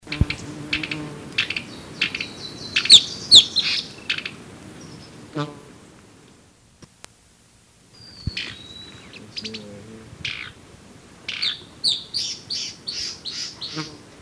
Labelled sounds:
Rufous-crowned Tody-Flycatcher (Poecilotriccus ruficeps)
- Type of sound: call
- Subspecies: ruficeps
- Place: Napo: pass of Cord. de los Guacamayos, Ecuador
- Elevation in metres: 2300
- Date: 1990-12-11 06:15